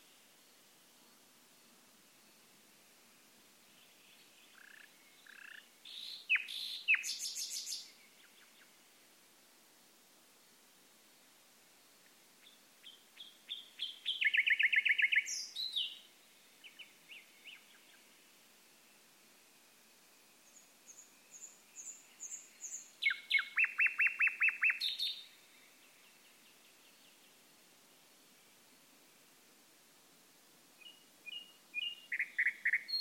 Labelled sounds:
Common Nightingale (Luscinia megarhynchos)
- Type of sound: song